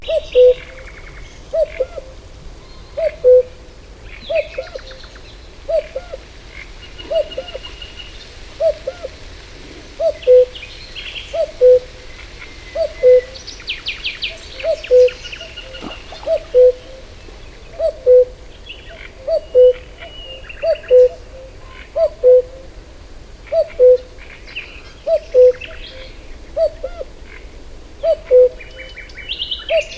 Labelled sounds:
Common Cuckoo (Cuculus canorus)
- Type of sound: aberrant, call
- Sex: male
- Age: adult
- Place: Alsónémedi, Gyál District, Pest County, Hungary
- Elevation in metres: 100
- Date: 2017-05-19 19:39
- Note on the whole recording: The file contains normal (cu-coo) and aberrant (cu-kee) calls of a male common cuckoo